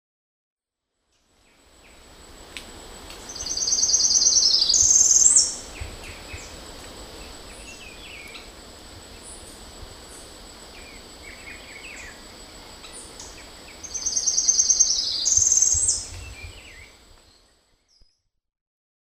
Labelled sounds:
Tropical Parula (Setophaga pitiayumi)
- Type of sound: Song
- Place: Cardeal da Silva, Bahia., Brazil
- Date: 2010-09-28 9:04